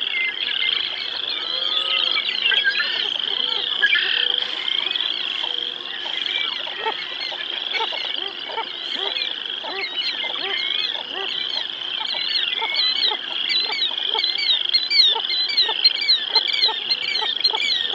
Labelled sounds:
Wilson's Phalarope (Phalaropus tricolor)